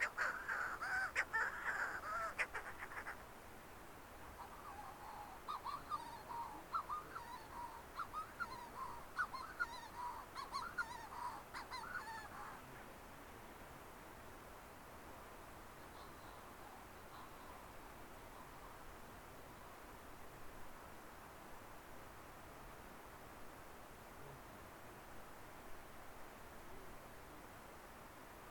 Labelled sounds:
Manx Shearwater (Puffinus puffinus)
- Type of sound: song